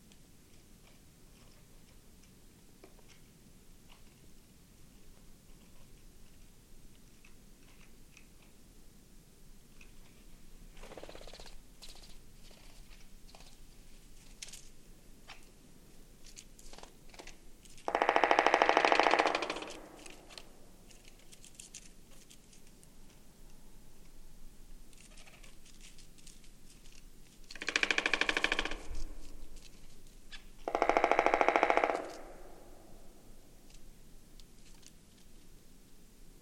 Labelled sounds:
Eurasian Three-toed Woodpecker (Picoides tridactylus)